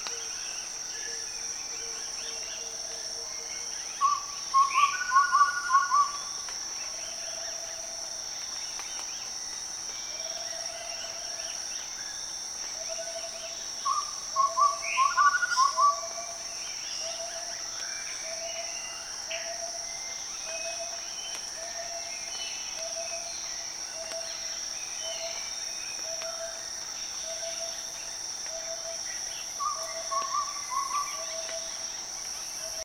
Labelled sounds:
Chestnut-rumped Babbler (Stachyris maculata)
- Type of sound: song